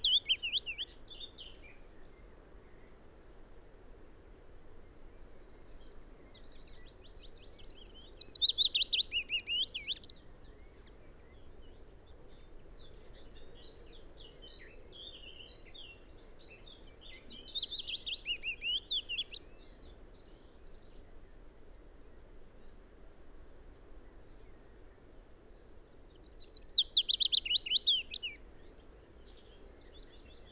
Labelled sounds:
Willow Warbler (Phylloscopus trochilus)
- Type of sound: song